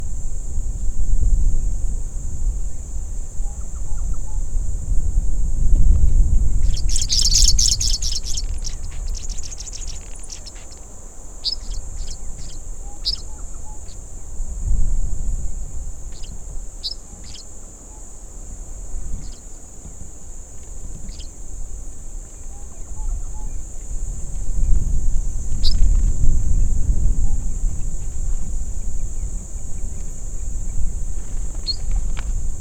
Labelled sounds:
Scarlet-tufted Sunbird (Nectarinia johnstoni)
- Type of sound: call, song
- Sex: male
- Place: TANZANIA: Njombe Region; Makete District, Mpanga-Kipengere Game Reserve, Tanzania
- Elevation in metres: 2600
- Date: 2016-09-28 17:30